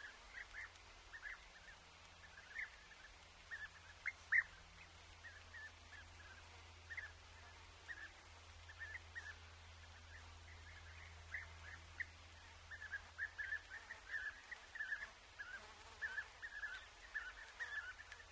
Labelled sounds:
European Bee-eater (Merops apiaster)